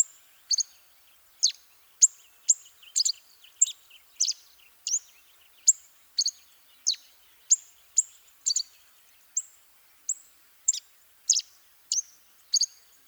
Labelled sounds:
Botteri's Sparrow (Peucaea botterii)
- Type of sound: song